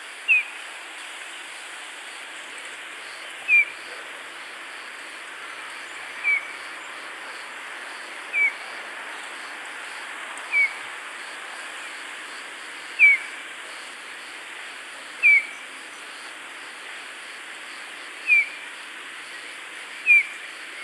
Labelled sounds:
White-tailed Kite (Elanus leucurus)